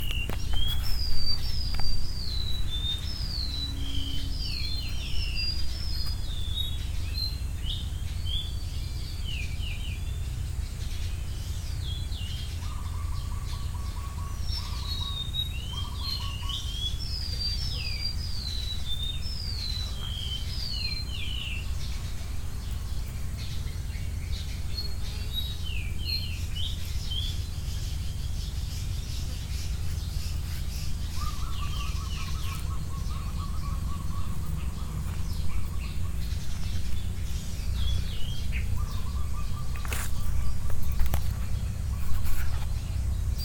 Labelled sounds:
Golden-bellied Gerygone (Gerygone sulphurea)
- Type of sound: song
- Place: Pandan Island Sablayan, Philippines
- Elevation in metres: 5
- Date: 2019-05-02 07:00